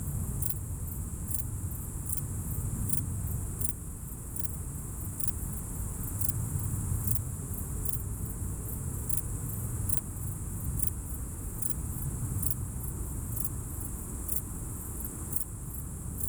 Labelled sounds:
Dark Bush-cricket (Pholidoptera griseoaptera)
- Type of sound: calling song